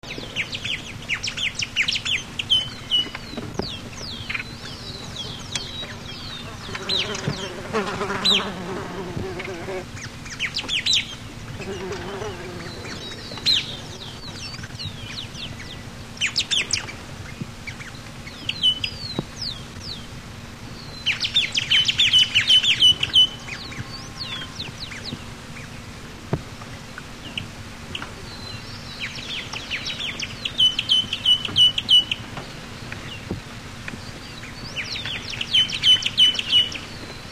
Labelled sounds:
Bolivian Blackbird (Oreopsar bolivianus)
- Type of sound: duet
- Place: Chuquisaca: N. of Tarabuco, Bolivia
- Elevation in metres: 3350
- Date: 1995-03-11
- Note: Several birds. Arid scrub near farm. Ref.: NK CVIB 126-146